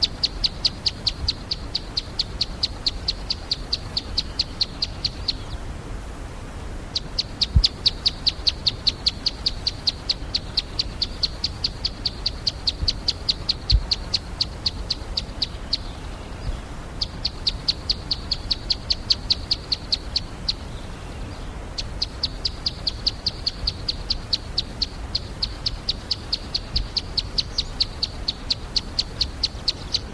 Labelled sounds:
Bolivian Earthcreeper (Tarphonomus harterti)
- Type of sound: song